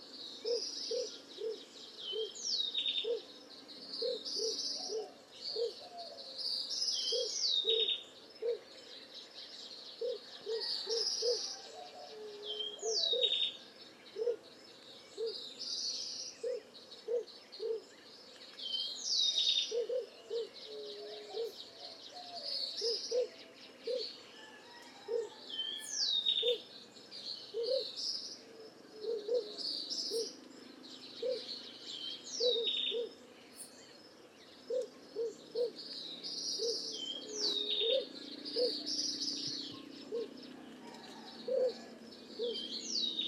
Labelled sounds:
Russet-crowned Motmot (Momotus mexicanus)